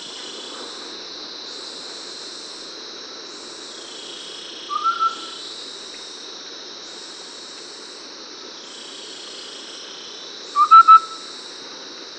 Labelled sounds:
Streak-breasted Scimitar Babbler (Pomatorhinus ruficollis)
- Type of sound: call